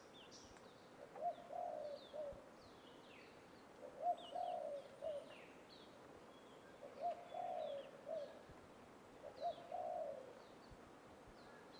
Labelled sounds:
Spotted Dove (Spilopelia chinensis)
- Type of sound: call
- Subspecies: tigrina
- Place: Bolatena, Roti Island, Indonesia
- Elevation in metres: 20
- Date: 2013-12-15 17:15